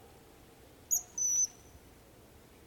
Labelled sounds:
Common Kingfisher (Alcedo atthis)
- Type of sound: call
- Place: Gmina Żmigród (near Niezgoda), Powiat trzebnicki, Dolnośląskie, Poland
- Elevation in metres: 90
- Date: 2021-12-27 11:20